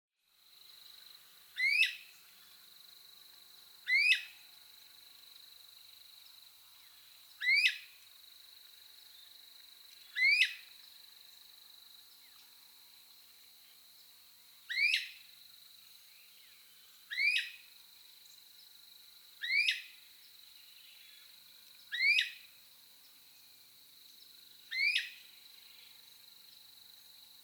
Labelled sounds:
Great Crested Flycatcher (Myiarchus crinitus)
- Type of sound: call
- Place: Coastal Prairie Trail, Flamingo, Everglades National Park, Florida, United States
- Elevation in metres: 0
- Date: 2014-01-26 08:09